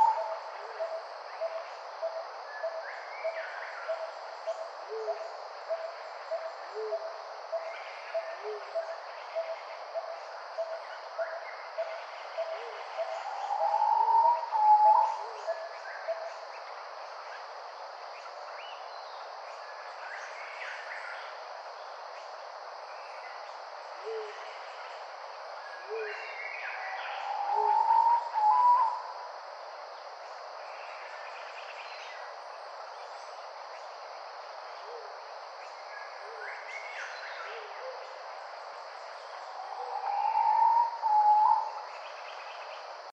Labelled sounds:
Philippine Pitta (Erythropitta erythrogaster)
- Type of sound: song